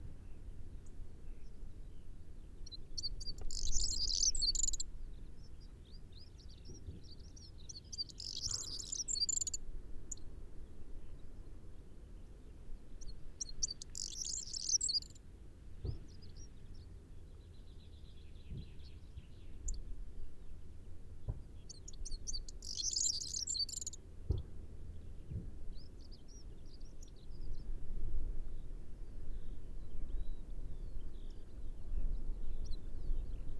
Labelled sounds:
Corn Bunting (Emberiza calandra)
- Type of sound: song
- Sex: male
- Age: adult
- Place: Ryedale District (near West Lutton), North Yorkshire, England, United Kingdom
- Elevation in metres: 90
- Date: 2021-03-14 08:19